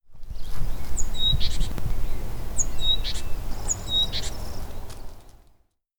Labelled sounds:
Great Tit (Parus major)
- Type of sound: song
- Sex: male
- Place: San Marco dei Cavoti, Benevento, Campania, Italy
- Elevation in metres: 700
- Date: 2017-03-03 09:00